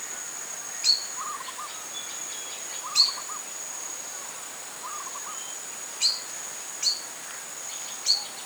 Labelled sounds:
Forest Wagtail (Dendronanthus indicus)
- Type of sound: call
- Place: Peninsular Malaysia (near Kuala Selangor), Selangor, Malaysia
- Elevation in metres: 10
- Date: 1983-01-11 11:00
- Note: One on branch 2m above ground. At edge of mangroves along Selangor River